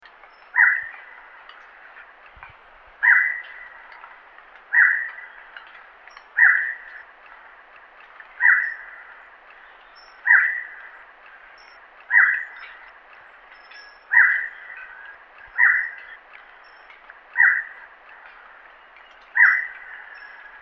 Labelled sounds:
Barred Forest Falcon (Micrastur ruficollis)
- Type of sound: song?
- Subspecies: zonothorax
- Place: Pico Humboldt Trail, Mérida, Venezuela
- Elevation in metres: 2500
- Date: 2009-02-07